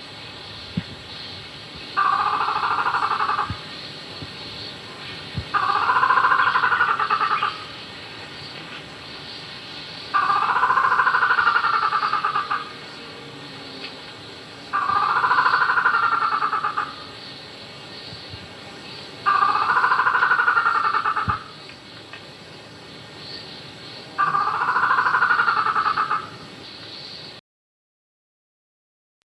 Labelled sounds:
Germain's Peacock-Pheasant (Polyplectron germaini)
- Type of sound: song